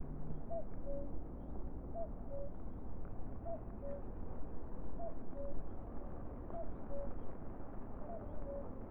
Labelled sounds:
Common Cuckoo (Cuculus canorus)
- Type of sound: song
- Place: Acres Down, New Forest, Hampshire, England, United Kingdom
- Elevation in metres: 60
- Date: 2020-06-14 09:35